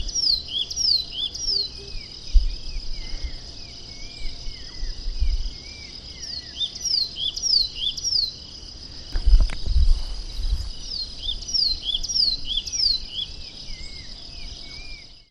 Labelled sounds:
Golden-breasted Bunting (Emberiza flaviventris)
- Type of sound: song
- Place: Kolwezi, Katanga, Congo (Democratic Republic)
- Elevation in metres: 1300
- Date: 2017-12-02 08:00
- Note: Recording modified to cut voices which shortened some intervals in the song. Miombo scrub land, bird about 8 meters above ground, perched in tree